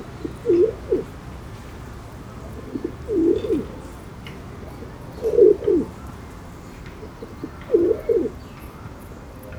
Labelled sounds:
Rock Dove (Columba livia)
- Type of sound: song
- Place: Yan Nawa (near Bangkok), Sathon, Krung Thep Maha Nakhon, Thailand
- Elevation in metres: 0
- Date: 2023-11-19 12:17